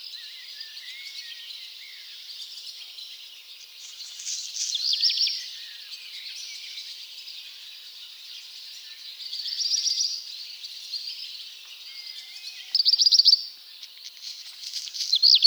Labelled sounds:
Black Redstart (Phoenicurus ochruros)
- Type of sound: song